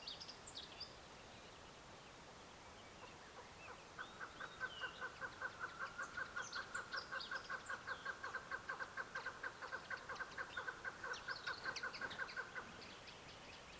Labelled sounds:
Chukar Partridge (Alectoris chukar)
- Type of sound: song